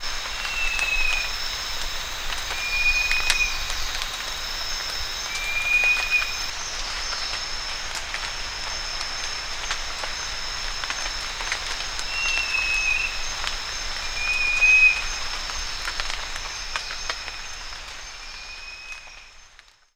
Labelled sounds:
Crested Partridge (Rollulus rouloul)
- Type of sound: song
- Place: Danum Valley, Sabah, Borneo, Malaysia
- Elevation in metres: 300